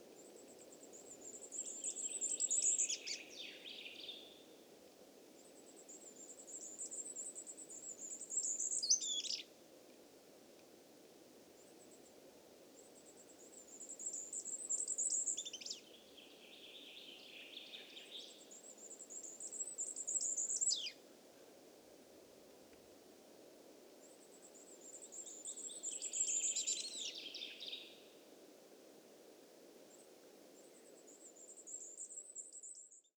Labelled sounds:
Goldcrest (Regulus regulus)
- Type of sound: song